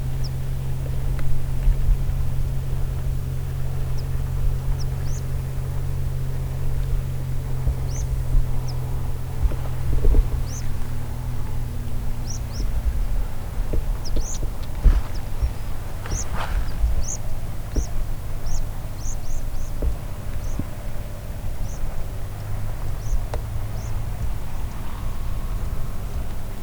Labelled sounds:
European Rock Pipit (Anthus petrosus)
- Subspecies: littoralis
- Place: Ronneby Municipality, Blekinge län, Sweden
- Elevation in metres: 10
- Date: 2021-08-05 08:00
- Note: Archipelago. Two types of calls clearly separable from the ""weesst" flight call of this species